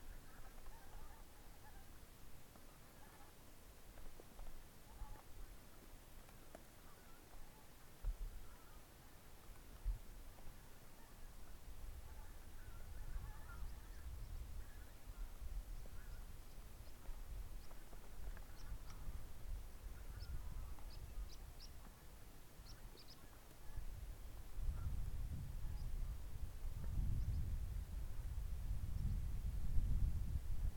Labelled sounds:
Pink-footed Goose (Anser brachyrhynchus)
- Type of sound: flight call